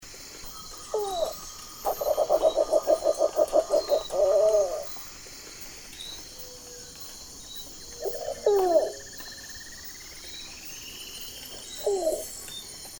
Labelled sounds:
Zigzag Heron (Zebrilus undulatus)
- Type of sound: song
- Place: Napo Wildlife Center, Orellana, Ecuador
- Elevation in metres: 250
- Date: 2012-01-29 06:00
- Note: response to playback from one of a pair. While giving this call the bird was perched about 4m up over a small stream, with the other member of the pair located about 5m away